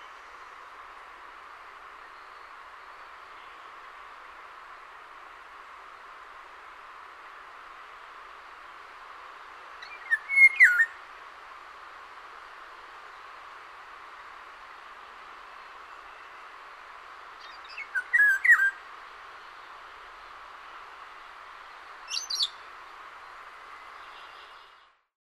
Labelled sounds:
Eurasian Golden Oriole (Oriolus oriolus)
- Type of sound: song